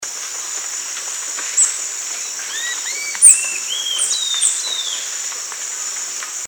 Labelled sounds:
Olivaceous Woodcreeper (Sittasomus griseicapillus)
- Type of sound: song
- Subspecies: amazonus
- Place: Humaitá, AM. Sítio Boa Fé, Brazil
- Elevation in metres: 60
- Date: 2003-03-31 08:57